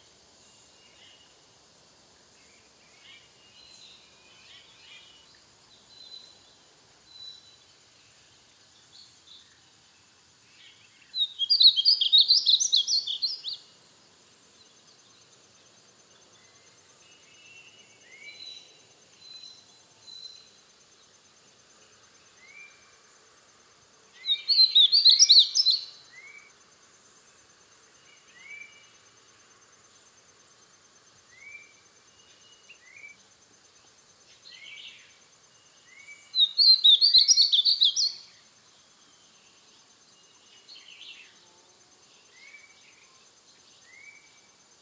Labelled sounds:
Painted Bunting (Passerina ciris)
- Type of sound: song